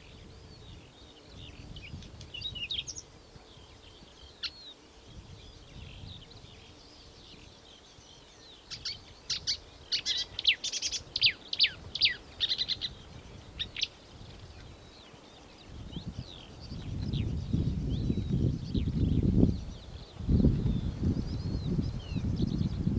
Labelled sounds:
Marsh Warbler (Acrocephalus palustris)
- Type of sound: song